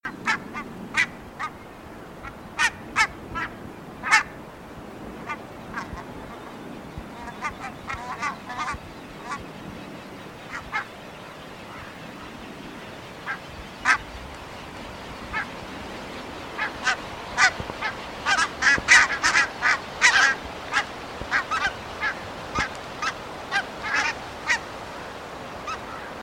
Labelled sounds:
Barnacle Goose (Branta leucopsis)
- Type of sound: flight call
- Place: Gedser, Kroghage, Denmark
- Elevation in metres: 3
- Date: 2017-11-04 10:38
- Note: Call by 44 birds flyby - wintering in area. Filtering option 'high pass' used in Audacity. In addition, a volume increase applied